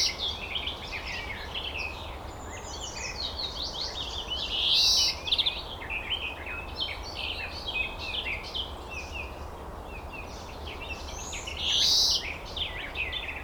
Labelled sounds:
European Greenfinch (Chloris chloris)